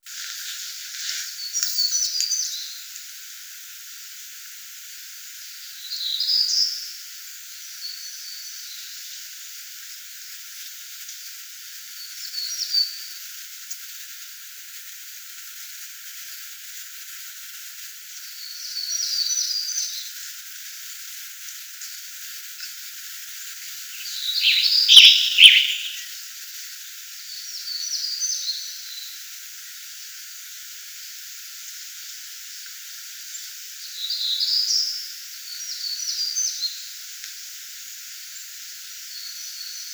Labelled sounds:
Hermit Warbler (Setophaga occidentalis)
- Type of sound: song
- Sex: male
- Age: adult
- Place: Elk Creek Ridge Road South Side, Bridge, Coos County, Oregon, United States
- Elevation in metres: 320
- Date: 2021-05-19 10:51